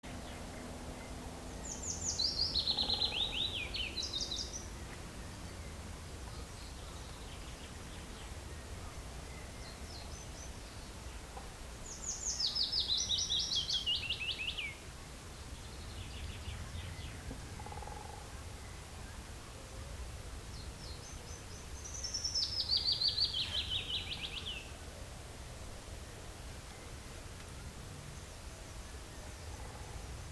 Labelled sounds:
Willow Warbler (Phylloscopus trochilus)
- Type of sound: song
- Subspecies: acredula
- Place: Vorotynsky District, Nizhny Novgorod Oblast, Russian Federation
- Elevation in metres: 60
- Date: 2018-05-12 08:00